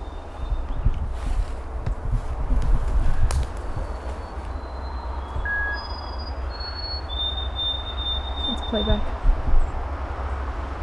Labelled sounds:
White-throated Sparrow (Zonotrichia albicollis)
- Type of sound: song